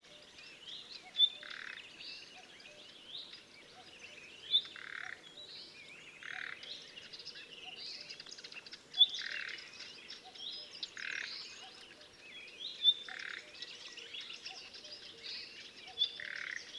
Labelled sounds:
Common Nightingale (Luscinia megarhynchos)
- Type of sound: alarm call
- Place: PN de Monfrague, Extremadura, Spain
- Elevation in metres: 280
- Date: 2013-04-04 08:27